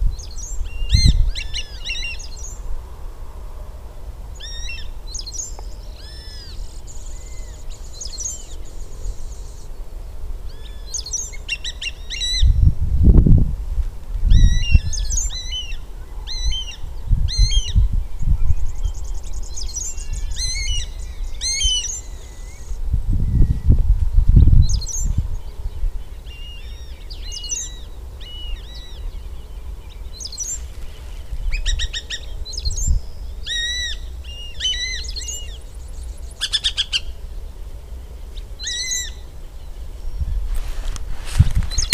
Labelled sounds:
Long-winged Harrier (Circus buffoni)